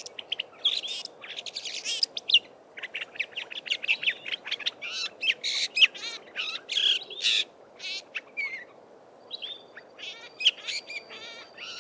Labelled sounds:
Southern Fiscal (Lanius collaris)